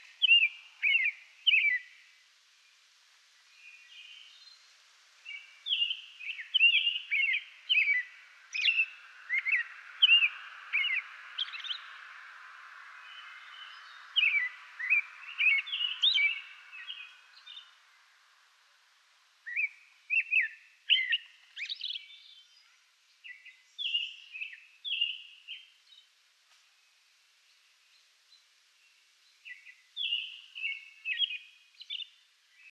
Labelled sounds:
American Robin (Turdus migratorius)
- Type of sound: song